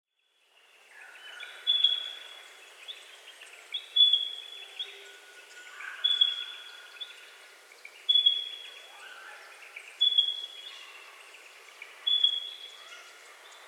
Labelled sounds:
Spotted Pardalote (Pardalotus punctatus)
- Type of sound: song
- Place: Mummel Gulf National Park, New South Wales, Australia
- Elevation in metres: 1200
- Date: 2020-06-25 08:00